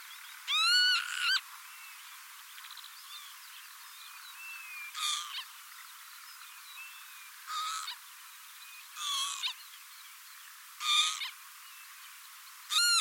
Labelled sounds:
Northern Lapwing (Vanellus vanellus)